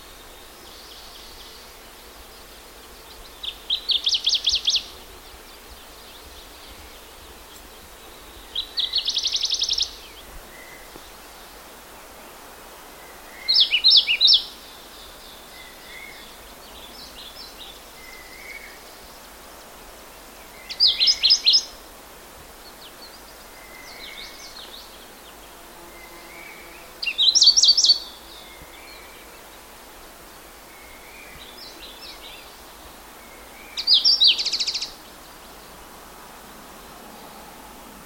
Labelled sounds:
Martens's Warbler (Phylloscopus omeiensis)
- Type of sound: song